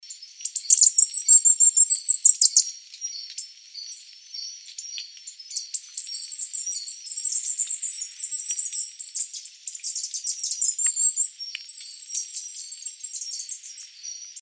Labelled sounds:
Wedge-tailed Jery (Hartertula flavoviridis)
- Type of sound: song
- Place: Ranomafana National Park, Vohiparara, Madagascar
- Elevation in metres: 950
- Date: 2012-11-12